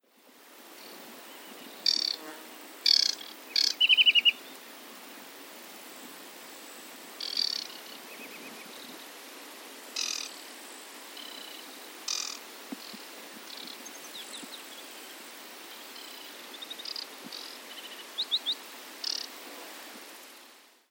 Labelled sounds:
Aquatic Warbler (Acrocephalus paludicola)
- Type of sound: song
- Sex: male
- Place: Biebrza, Bagno Ławki (Ławki Swamp), Lower Biebrza Basin, Długa Luka, Poland
- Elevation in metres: 100
- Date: 2017-07-18 10:00
- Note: ZOOM H1. High pass filter 250 Hz